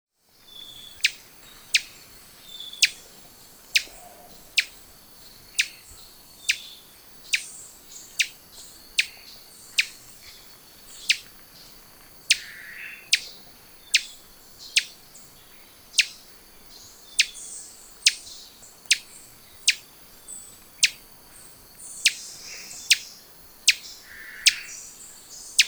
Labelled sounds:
Black-throated Brilliant (Heliodoxa schreibersii)
- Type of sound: call
- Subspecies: schreibersii
- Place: Wildsumaco, 5km NW Guagua Sumaco, Napo, Ecuador
- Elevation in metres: 1450
- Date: 2011-02-14 9:30
- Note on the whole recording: Natural vocalization made from perch just above undergrowth in primary forest